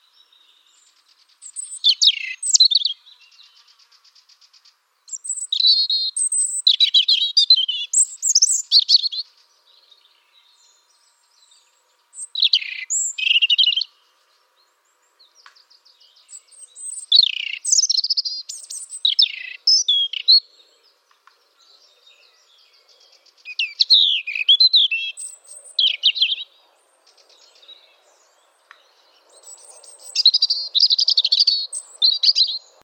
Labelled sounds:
European Robin (Erithacus rubecula)
- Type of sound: song